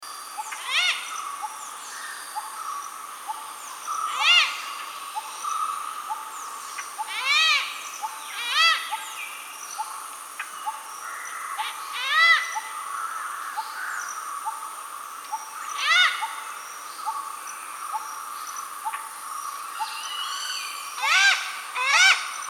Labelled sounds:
Malabar Grey Hornbill (Ocyceros griseus)
- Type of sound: call
- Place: Thattekad Bird Sanctuary--Urulanthanni, Idukki County, Kerala, India
- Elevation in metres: 60
- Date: 2016-02-01 17:57